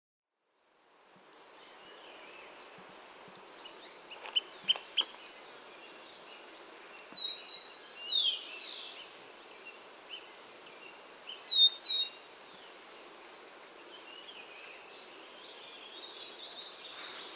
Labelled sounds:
Rufous-collared Sparrow (Zonotrichia capensis)
- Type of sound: call, song
- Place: Reserva Forestal el Palmar - cerca a la Casa, Corregimiento de Juntas, Ibagué, Tolima, Colombia
- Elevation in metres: 2100
- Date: 2017-05-26 09:49